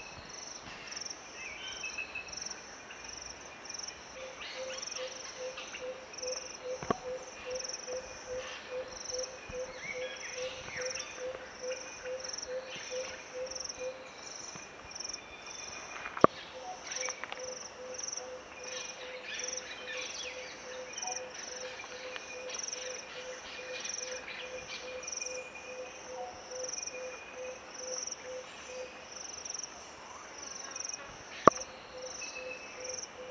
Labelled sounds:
Hairy-breasted Barbet (Tricholaema hirsuta)
- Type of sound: song